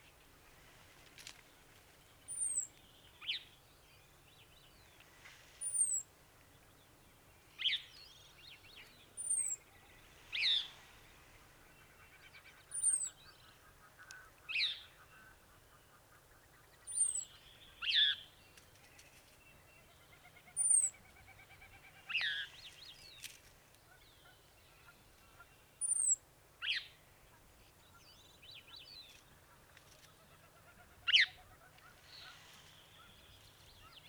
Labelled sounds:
Grey-cheeked Thrush (Catharus minimus)
- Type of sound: call